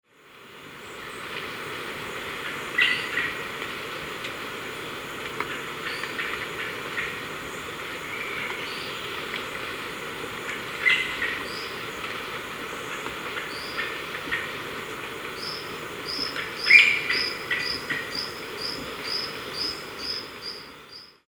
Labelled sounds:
Rufous Piha (Lipaugus unirufus)
- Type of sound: call
- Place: Esmeraldas: Mache-Chindul Hills: Estación Biológica Jatun Sacha Bilsa, Ecuador
- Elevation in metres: 600
- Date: 1997-02-11 09:25